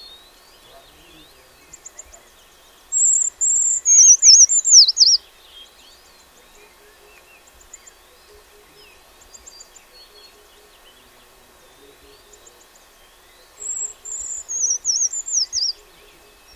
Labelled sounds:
Hodgson's Treecreeper (Certhia hodgsoni)
- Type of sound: song